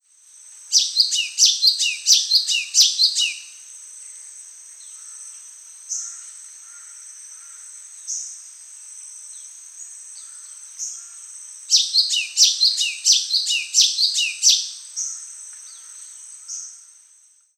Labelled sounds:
Cinereous Tit (Parus cinereus)
- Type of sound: song
- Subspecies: ambiguus
- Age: adult
- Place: Kuala Selangor Nature Park (near Kuala Selangor), Selangor, Malaysia
- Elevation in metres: 10
- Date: 2019-12-23 14:00